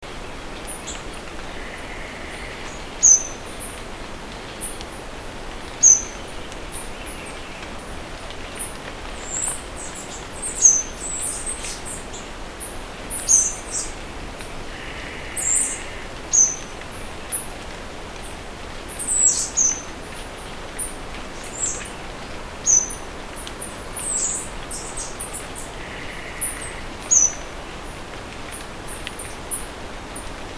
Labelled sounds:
White-rimmed Warbler (Myiothlypis leucoblephara)
- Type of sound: call
- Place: Estrada da Graciosa, Paraná state, Brazil
- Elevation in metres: 980
- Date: 2010-07-23 08:31